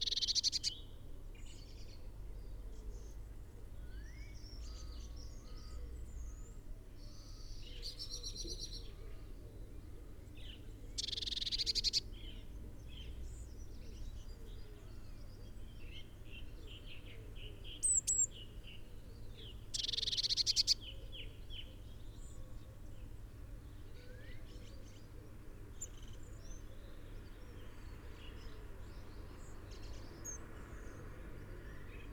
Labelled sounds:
Eurasian Blue Tit (Cyanistes caeruleus)
- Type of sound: call